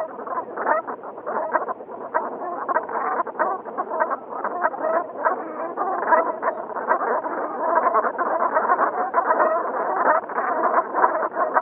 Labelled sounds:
Brant Goose (Branta bernicla)